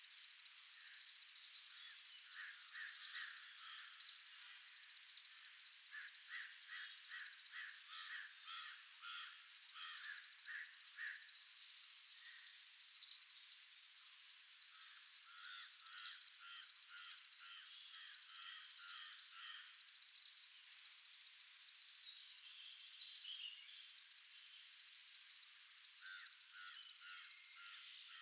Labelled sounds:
Green Warbler (Phylloscopus nitidus)
- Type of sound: call
- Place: Indian Institute of Science Bangalore (near Bengaluru), Bangalore Urban, Karnataka, India
- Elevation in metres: 950
- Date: 2017-02-25 08:30